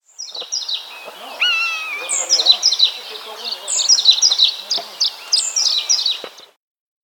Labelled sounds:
Common Buzzard (Buteo buteo)
- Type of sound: flight call
- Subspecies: insularum
- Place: Teno (near Los Silos), Santa Cruz de Tenerife, Canarias, Spain
- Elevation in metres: 550
- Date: 2017-04-12 07:43